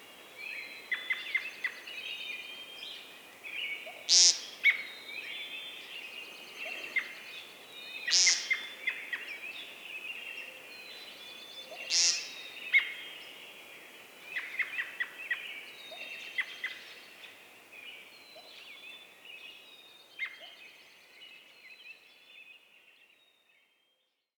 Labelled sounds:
American Woodcock (Scolopax minor)